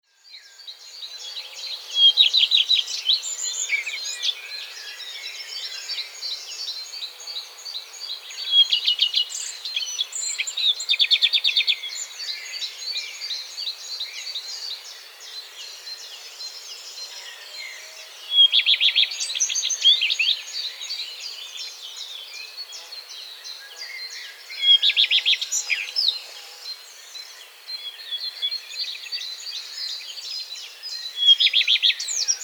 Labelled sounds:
Common Redstart (Phoenicurus phoenicurus)
- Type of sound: song
- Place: Naturpark Stromberg-Heuchelberg, Baden-Württemberg, Germany
- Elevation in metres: 300
- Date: 2014-05-02